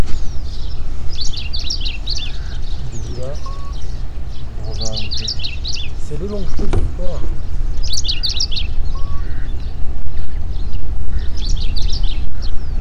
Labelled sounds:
Long-tailed Rosefinch (Carpodacus sibiricus)
- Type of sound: song
- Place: Ulaanbaatar, Xan-Uul, Ulaanbaatar, Mongolia
- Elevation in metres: 1200
- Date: 2023-05-21 11:03
- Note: With the voice of orther french birders on site